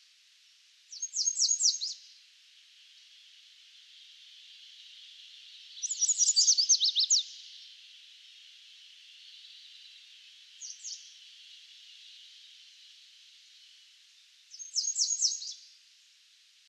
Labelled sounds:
American Redstart (Setophaga ruticilla)
- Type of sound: song